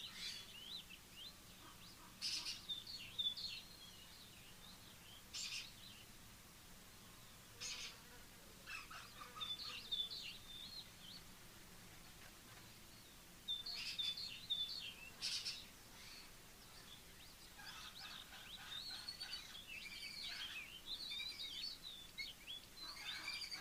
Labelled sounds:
Lesser Kestrel (Falco naumanni)